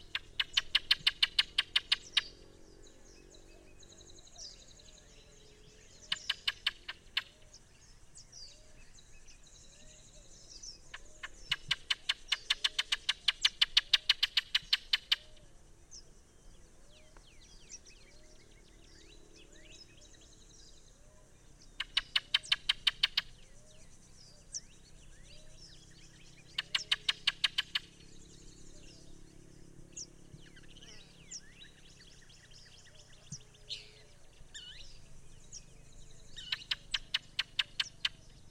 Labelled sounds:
Cactus Wren (Campylorhynchus brunneicapillus)
- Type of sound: call